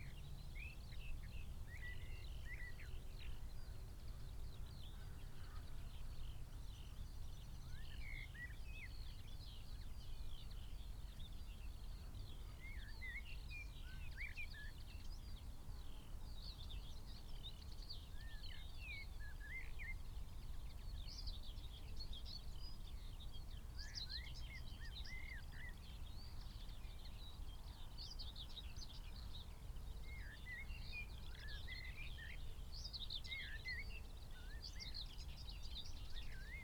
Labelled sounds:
Common Whitethroat (Curruca communis)
- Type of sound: song